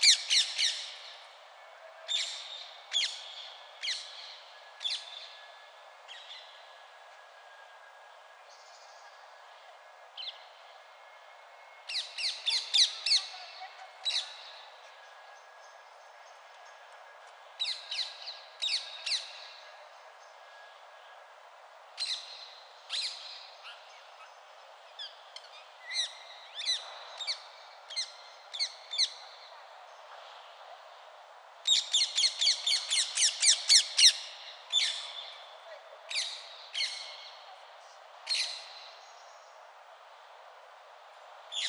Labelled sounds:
Rose-ringed Parakeet (Psittacula krameri)